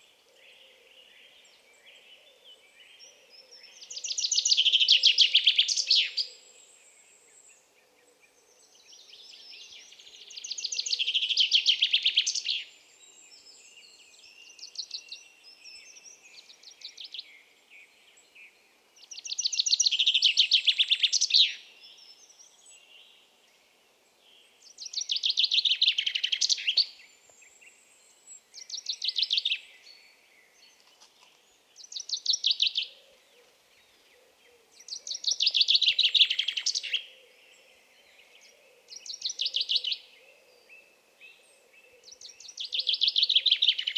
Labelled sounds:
Common Chaffinch (Fringilla coelebs)
- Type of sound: song